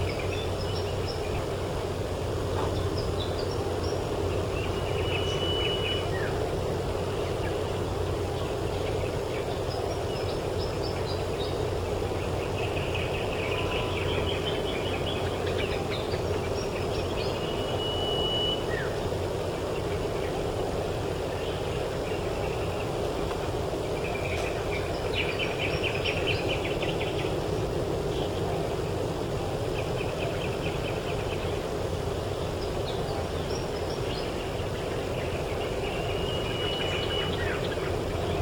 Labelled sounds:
Common Iora (Aegithina tiphia)
- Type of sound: song